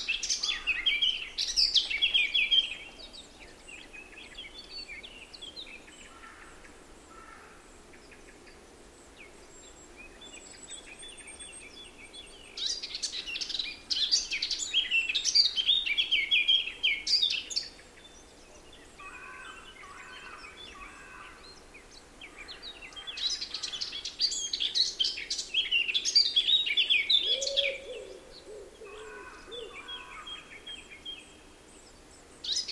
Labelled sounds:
Eurasian Blackcap (Sylvia atricapilla)
- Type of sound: song